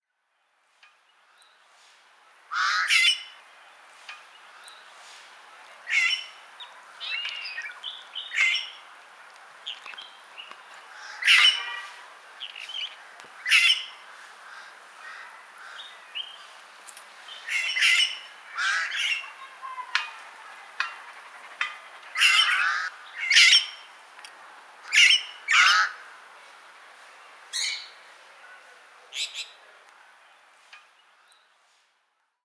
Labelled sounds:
Splendid Starling (Lamprotornis splendidus)
- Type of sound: call
- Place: Bissau, Bissau, Guinea-Bissau
- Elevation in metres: 30
- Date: 2020-01-23 09:17